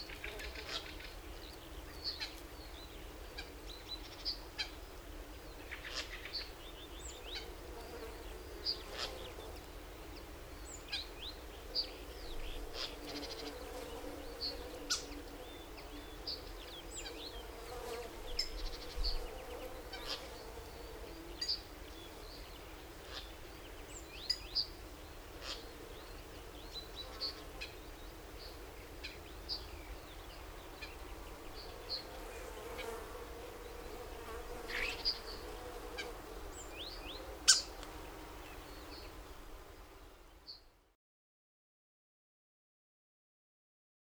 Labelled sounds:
Common Starling (Sturnus vulgaris)
- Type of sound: song